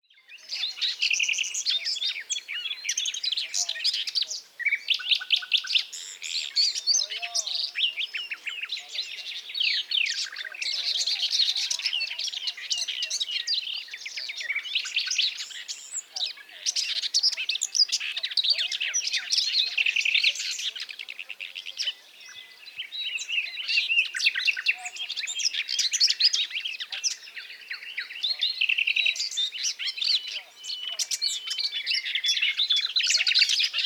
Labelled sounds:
Common Whitethroat (Curruca communis)
- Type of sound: aberrant, song
- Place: Darkesh, Maneh Va Samalqan, North Khorasan Province, Iran
- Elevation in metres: 1200
- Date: 2022-04-29 08:10
- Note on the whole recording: Aberrant song. High-pass filtered. sd702 + me66